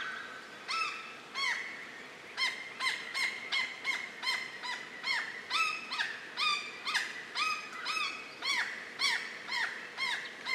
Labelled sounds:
Noisy Friarbird (Philemon corniculatus)